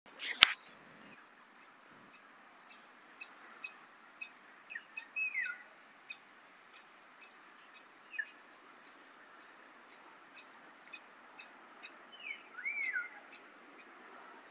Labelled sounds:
Eurasian Golden Oriole (Oriolus oriolus)
- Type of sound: song
- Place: Brno, Brno-City District, South Moravian Region, Czech Republic
- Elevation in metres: 60
- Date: 2016-08-18 05:54